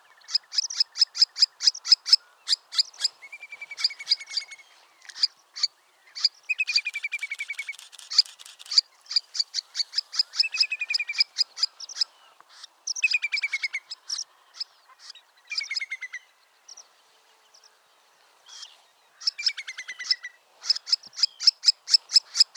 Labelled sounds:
Red-necked Phalarope (Phalaropus lobatus)
- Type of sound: alarm call
- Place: Reykhólar, Westfjords Region, Iceland
- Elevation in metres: 10
- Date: 2018-07-19 05:00